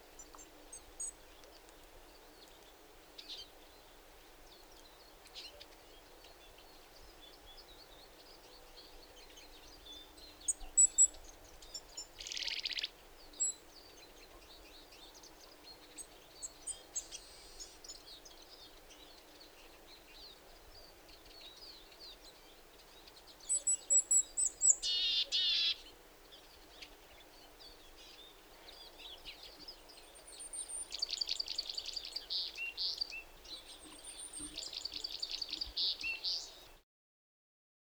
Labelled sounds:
Willow Tit (Poecile montanus)